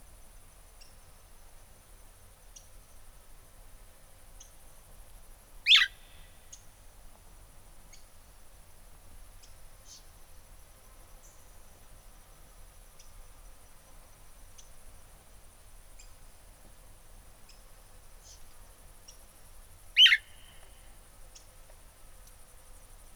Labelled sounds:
Small-headed Elaenia (Elaenia sordida)
- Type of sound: song